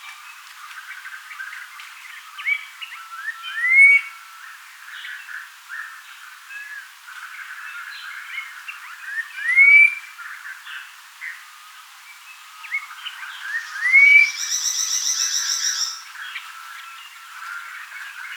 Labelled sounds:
Tanzanian Illadopsis (Illadopsis distans)
- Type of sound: song